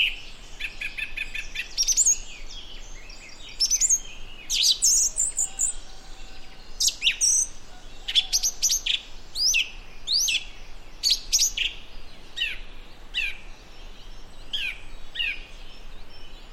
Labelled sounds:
Song Thrush (Turdus philomelos)
- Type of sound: song